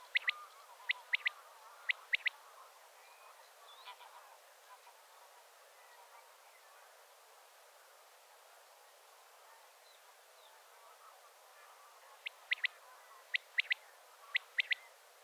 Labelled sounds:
Common Quail (Coturnix coturnix)
- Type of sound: song